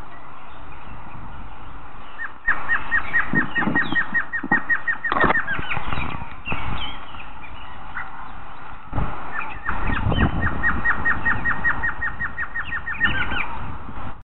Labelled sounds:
Black-crested Antshrike (Sakesphorus canadensis)
- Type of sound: song